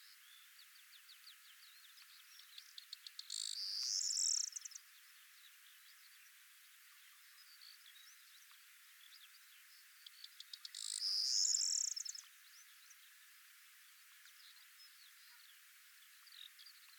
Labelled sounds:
Corn Bunting (Emberiza calandra)
- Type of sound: song